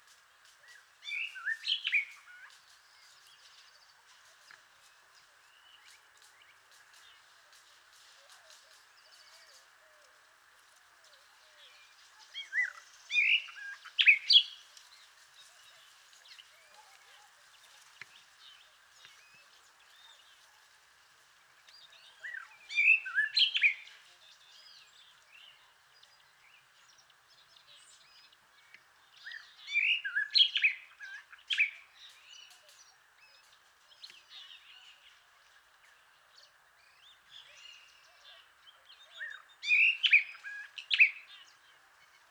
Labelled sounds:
Blue Mockingbird (Melanotis caerulescens)
- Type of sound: song
- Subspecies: caerulescens
- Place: SAn Agustin Etla, Lombriabono, Mexico
- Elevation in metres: 1700
- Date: 2021-04-18 19:30
- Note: Wildtronics Mono Amplified Tascam Dr05